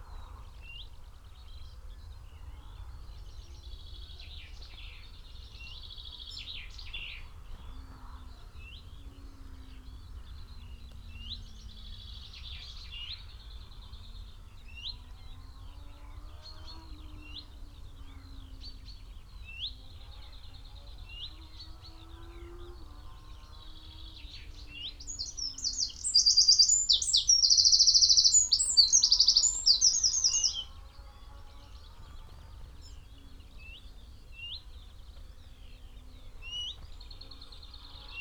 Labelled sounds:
Willow Warbler (Phylloscopus trochilus)